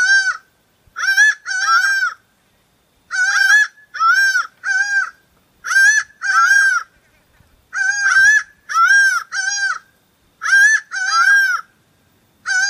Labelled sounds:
Laughing Falcon (Herpetotheres cachinnans)
- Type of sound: song